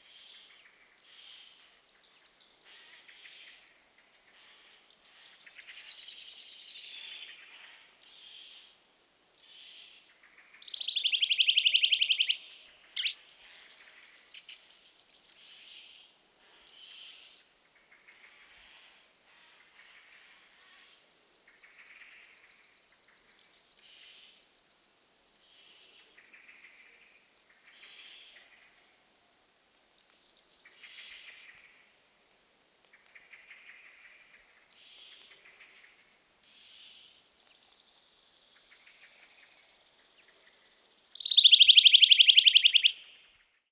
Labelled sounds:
Western Rock Nuthatch (Sitta neumayer)
- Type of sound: song